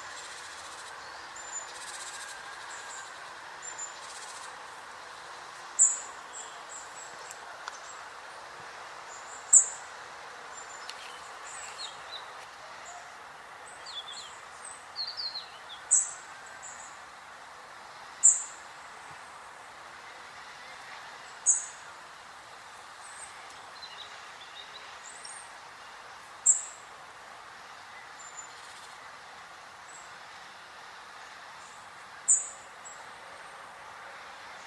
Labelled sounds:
European Robin (Erithacus rubecula)